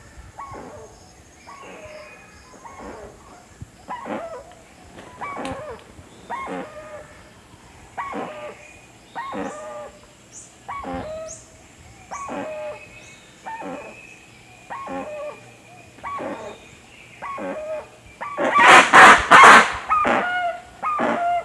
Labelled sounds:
Spix's Guan (Penelope jacquacu)
- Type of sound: call